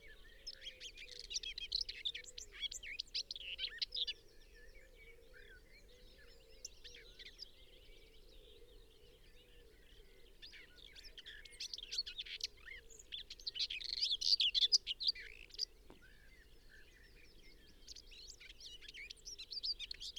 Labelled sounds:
Common Whitethroat (Curruca communis)